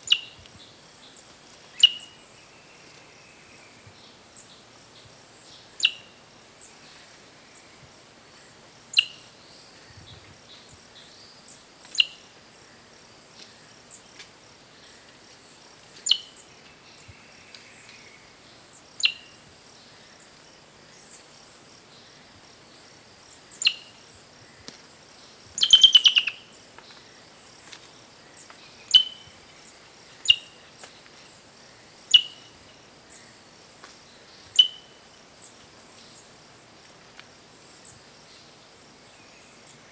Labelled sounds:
Slaty Bristlefront (Merulaxis ater)
- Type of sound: call